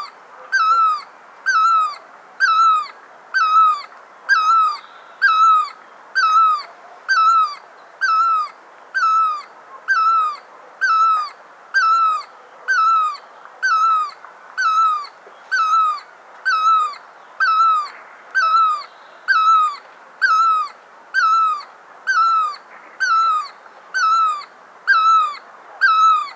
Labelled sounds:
Great Barbet (Psilopogon virens)
- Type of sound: song